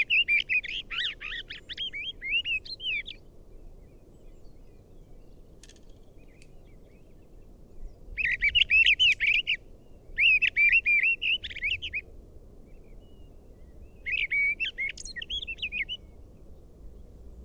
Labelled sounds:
Mistle Thrush (Turdus viscivorus)
- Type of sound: song